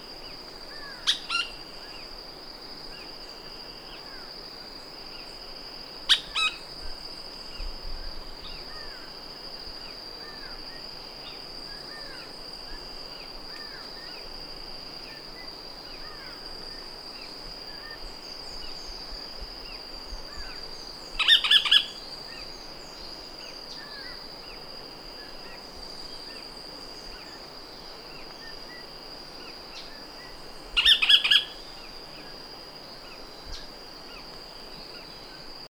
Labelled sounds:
White-eyed Foliage-gleaner (Automolus leucophthalmus)